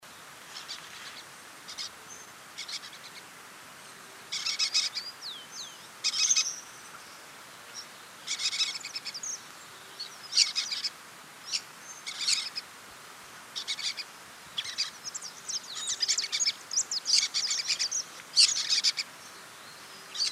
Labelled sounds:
Green-cheeked Parakeet (Pyrrhura molinae)
- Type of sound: begging call, call, flight call
- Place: Rio Mizque, Saipina, Santa Cruz, Bolivia
- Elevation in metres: 1380
- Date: 2021-02-26 16:40
- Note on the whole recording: DCB 832-1